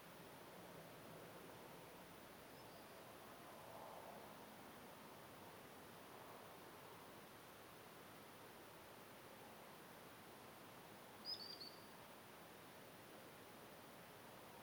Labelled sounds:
Common Sandpiper (Actitis hypoleucos)
- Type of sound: flight call, nocturnal flight call
- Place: Nairn, Laikenbuie farm, United Kingdom
- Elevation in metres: 70
- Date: 2019-05-10 03:00
- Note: Nocturnal flight call monitoring